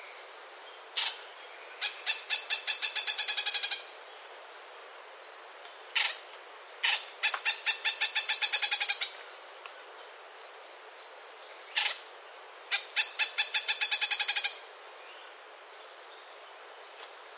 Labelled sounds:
Lineated Foliage-gleaner (Syndactyla subalaris)
- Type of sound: call, song
- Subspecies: subalaris
- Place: Un Poco del Choco, Pichincha, Ecuador
- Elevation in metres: 1200
- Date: 2014-11-27 06:30